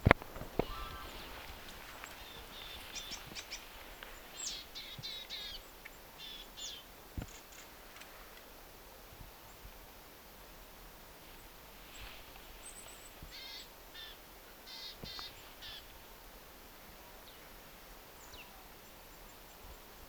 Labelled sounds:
Willow Tit (Poecile montanus)
- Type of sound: call
- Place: Gmina Żmigród, Trzebnica County, Lower Silesian Voivodeship, Poland
- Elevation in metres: 90
- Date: 2020-01-06 12:00